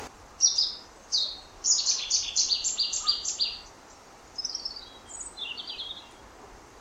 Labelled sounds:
Cetti's Warbler (Cettia cetti)
- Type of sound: song
- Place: Estuário do Âncora, Caminha, Viana do Castelo, Portugal
- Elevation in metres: 0
- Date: 2024-03-23 12:34